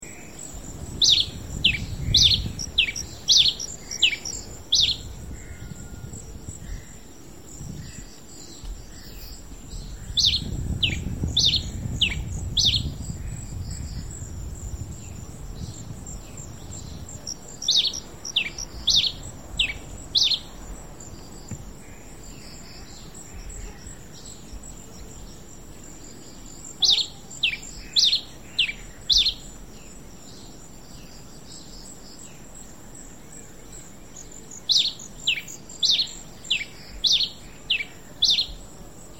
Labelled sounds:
Red Pileated Finch (Coryphospingus cucullatus)
- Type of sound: song
- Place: Ibasiriri, Izozog, Santa Cruz, Bolivia
- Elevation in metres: 400
- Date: 1995-02-21 5:40